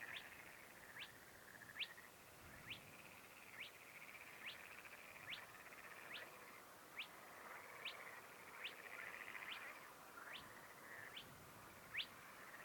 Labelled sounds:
Spotted Crake (Porzana porzana)
- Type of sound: song